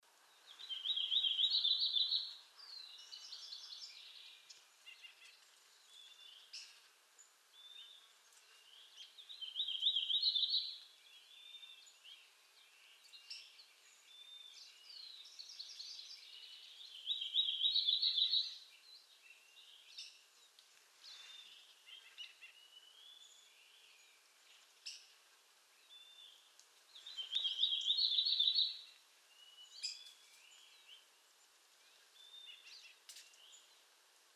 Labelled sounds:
Painted Whitestart (Myioborus pictus)
- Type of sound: song
- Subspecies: pictus
- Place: Mesa El Campanero, Yécora, Sonora, Mexico
- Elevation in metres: 2000
- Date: 2018-05-16 05:52
- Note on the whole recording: individual no 1 today, 1st recording of it; the 2nd is XC448190